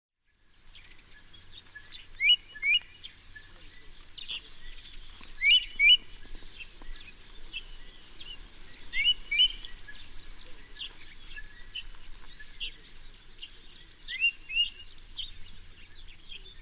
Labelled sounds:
Senegal Thick-knee (Burhinus senegalensis)
- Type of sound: call
- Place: Mole National Park, Ghana
- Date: 2022-03-16 10:00